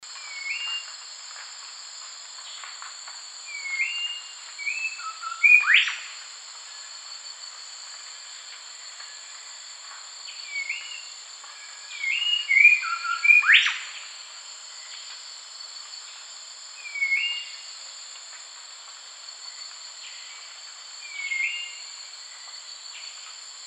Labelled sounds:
Mangrove Whistler (Pachycephala cinerea)
- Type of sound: song
- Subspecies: cinerea
- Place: Teupah Selatan, Kabupaten Simeulue, Aceh, Indonesia
- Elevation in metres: 60
- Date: 2019-08-31 09:19